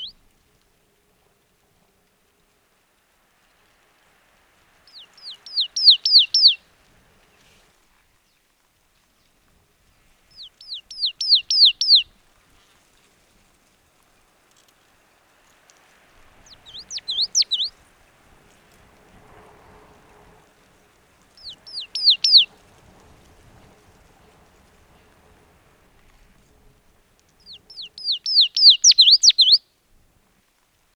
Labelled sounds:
Somali Bunting (Emberiza poliopleura)
- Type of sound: song